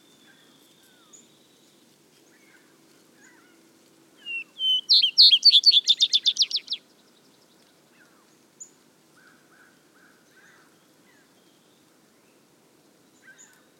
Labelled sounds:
Vesper Sparrow (Pooecetes gramineus)
- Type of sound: song